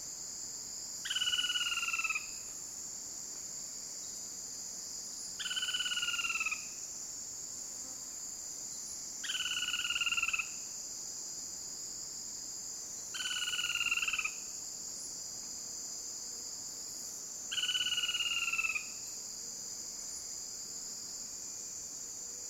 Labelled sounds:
Chestnut-crowned Foliage-gleaner (Automolus rufipileatus)
- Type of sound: song